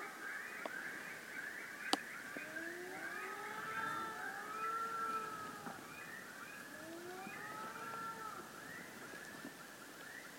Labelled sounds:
Blyth's Tragopan (Tragopan blythii)
- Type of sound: song